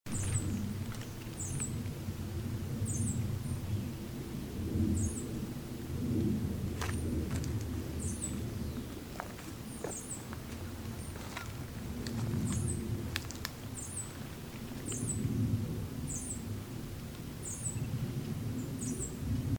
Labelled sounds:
White-naped Brushfinch (Atlapetes albinucha)
- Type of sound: songl
- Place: Colombia Quinchia, Departamento de Risaralda, Colombia
- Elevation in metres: 1650
- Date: 2012-07-21 07:59